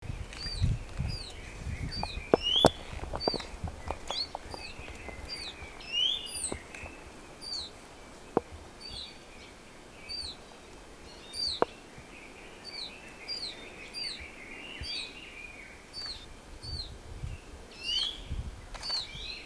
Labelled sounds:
Hawaii Akepa (Loxops coccineus)
- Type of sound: call
- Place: Hakalau NWR, E slope Mauna Kea, Hawai'i (Big Island), HA, United States
- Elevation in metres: 1850
- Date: 2010-06-16 10:00
- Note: immature calling (begging I guess) to an adult male. Could not ascertain if the male also called